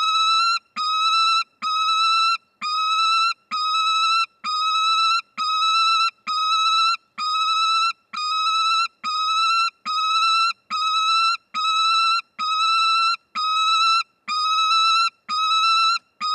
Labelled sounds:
Peregrine Falcon (Falco peregrinus)
- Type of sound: call